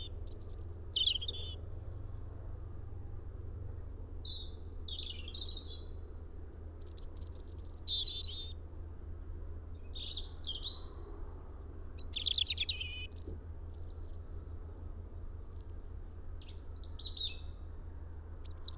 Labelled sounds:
European Robin (Erithacus rubecula)
- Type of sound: song